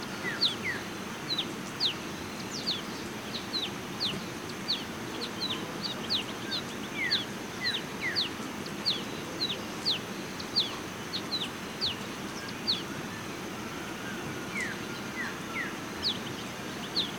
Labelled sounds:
Chestnut-bellied Seedeater (Sporophila castaneiventris)
- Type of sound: song